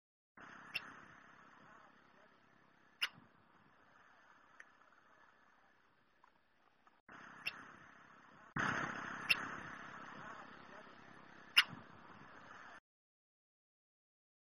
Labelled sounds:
Sirkeer Malkoha (Taccocua leschenaultii)
- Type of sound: call, song
- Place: amreli gujarat, India
- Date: 2011-05-26
- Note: sound look like spotted crake (porzana porzana) it's sirkeer malkoha very nearless